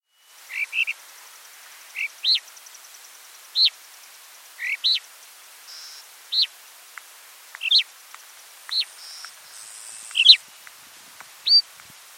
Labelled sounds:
Eastern Clapper Lark (Mirafra fasciolata)
- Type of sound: song
- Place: Karoo Gariep Nature Reserve, Hanover, Northern Cape, South Africa
- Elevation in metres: 1300
- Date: 2020-10-16 09:21